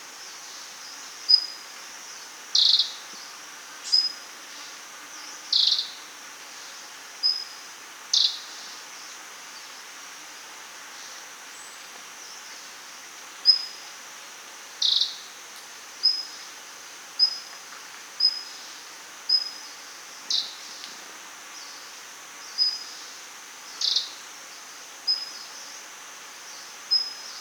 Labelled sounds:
Little Pied Flycatcher (Ficedula westermanni)